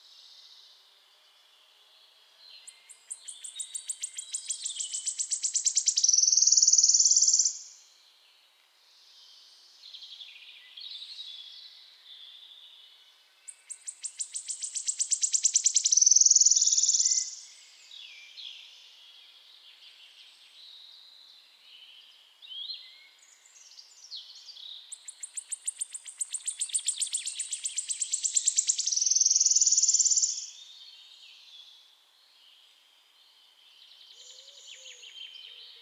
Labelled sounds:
Wood Warbler (Phylloscopus sibilatrix)
- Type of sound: song